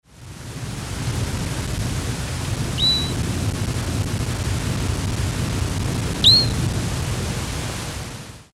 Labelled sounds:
Red-rumped Bush Tyrant (Cnemarchus erythropygius)
- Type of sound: call
- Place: Pichincha: sw-slope of Volcán Corazon, Ecuador
- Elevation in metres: 3870
- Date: 1995-01-24 09:00